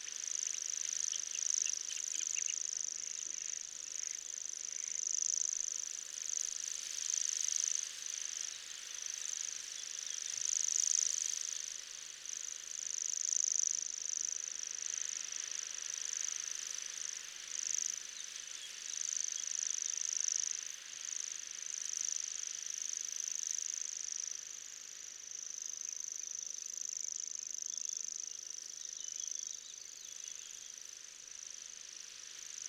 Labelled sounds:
Common Grasshopper Warbler (Locustella naevia)
- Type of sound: song